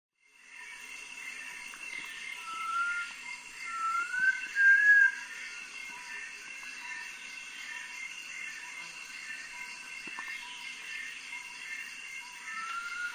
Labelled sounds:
Finsch's Rufous Thrush (Stizorhina finschi)